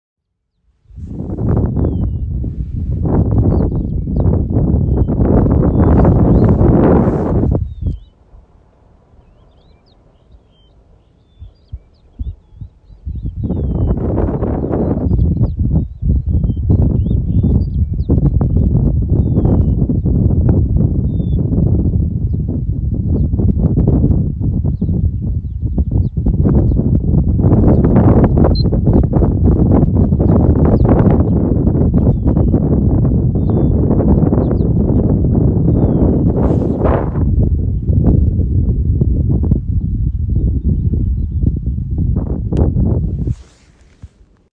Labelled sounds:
Black-crowned Sparrow-Lark (Eremopterix nigriceps)
- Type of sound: call, song
- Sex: male
- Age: adult
- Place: Al Wafrah, Al Ahmadi Governorate, Kuwait
- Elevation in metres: 150
- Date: 2022-03-09 09:30